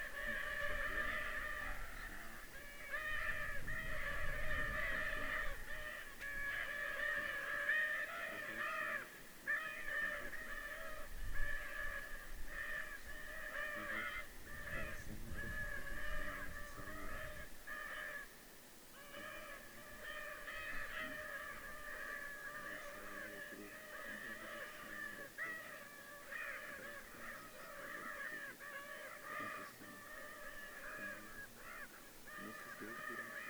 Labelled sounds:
Lear's Macaw (Anodorhynchus leari)
- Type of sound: call